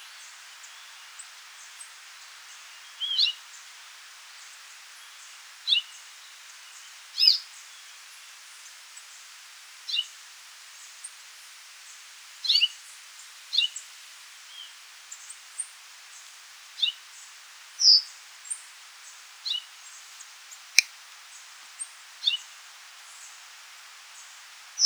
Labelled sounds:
Thick-billed Euphonia (Euphonia laniirostris)